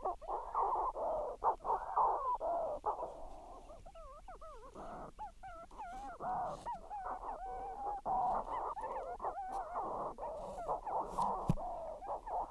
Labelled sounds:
Manx Shearwater (Puffinus puffinus)
- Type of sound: call